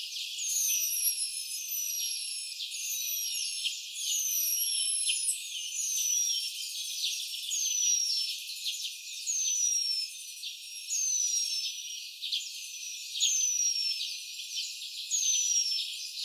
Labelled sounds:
Eurasian Penduline Tit (Remiz pendulinus)